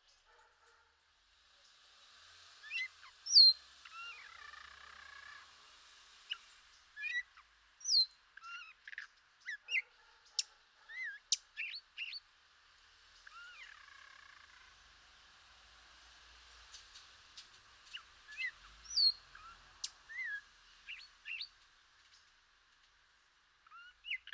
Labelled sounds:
Blue Mockingbird (Melanotis caerulescens)
- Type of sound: song